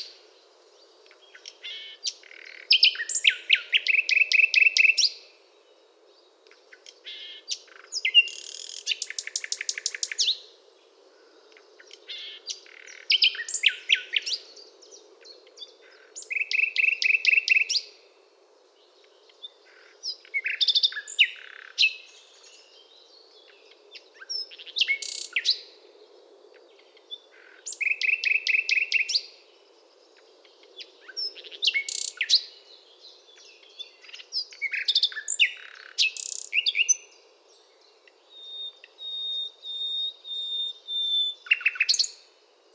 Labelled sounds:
Common Nightingale (Luscinia megarhynchos)
- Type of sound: song